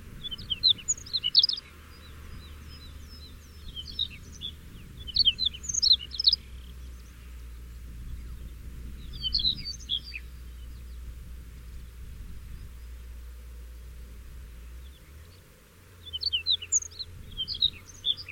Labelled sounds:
Chinese Rubythroat (Calliope tschebaiewi)
- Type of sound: song